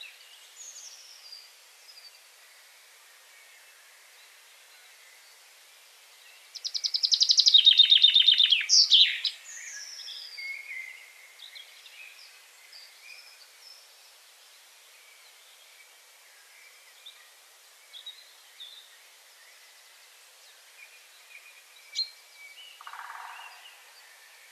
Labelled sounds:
Common Chaffinch (Fringilla coelebs)
- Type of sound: song